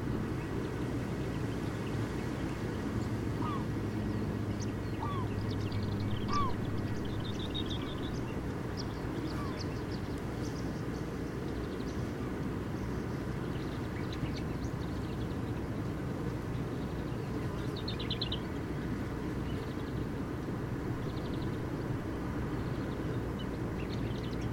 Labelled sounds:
Lesser Whitethroat (Curruca curruca)